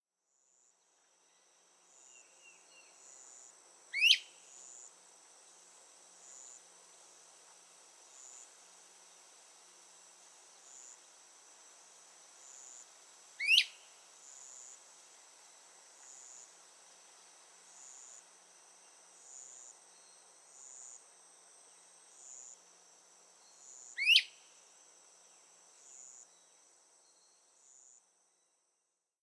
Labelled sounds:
Great Crested Flycatcher (Myiarchus crinitus)
- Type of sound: call
- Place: Skidaway Island, Chatham County, GA USA, United States
- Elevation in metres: 0
- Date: 2020-05-29 07:00
- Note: Good clean example of one note 'weep'